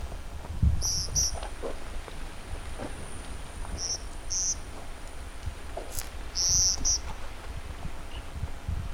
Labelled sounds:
Neotropical Palm Swift (Tachornis squamata)
- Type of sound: flight call
- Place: Estrada Perdida, Parque Nacional do Viruá, Caracaraí, Roraima, Brazil
- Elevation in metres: 50
- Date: 2018-02-11 07:00